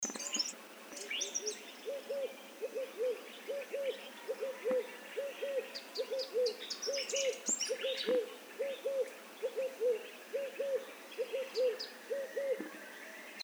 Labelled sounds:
Red-eyed Dove (Streptopelia semitorquata)
- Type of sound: song
- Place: Coagri, Quinhámel, Biombo, Guinea-Bissau
- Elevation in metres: 10
- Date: 2019-03-09 07:00